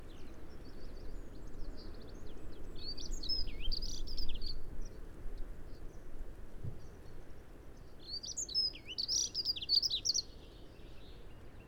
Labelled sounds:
Dunnock (Prunella modularis)
- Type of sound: song
- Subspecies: modularis
- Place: Ryedale District, (near West Lutton), North Yorkshire, England, United Kingdom
- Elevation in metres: 100
- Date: 2019-03-22 06:42